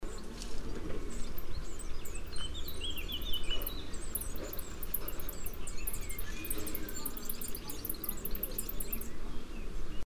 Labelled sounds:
Mediterranean Flycatcher (Muscicapa tyrrhenica)
- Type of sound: song
- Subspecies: tyrrhenica
- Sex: male
- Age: adult
- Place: Santo-Pietro-di-Venaco, Haute-Corse, Corse, France
- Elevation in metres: 700
- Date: 2015-06-05 07:30